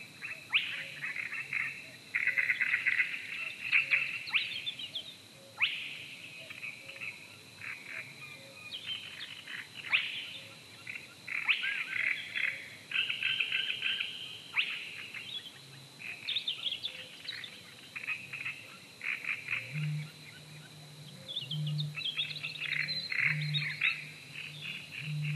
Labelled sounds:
Great Reed Warbler (Acrocephalus arundinaceus)
- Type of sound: song